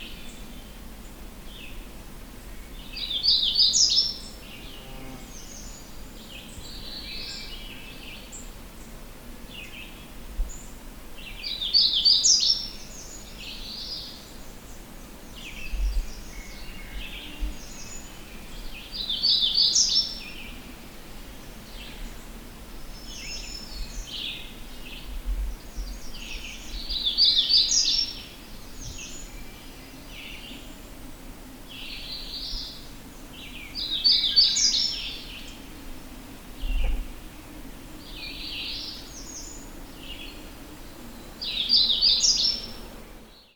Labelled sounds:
Magnolia Warbler (Setophaga magnolia)
- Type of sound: song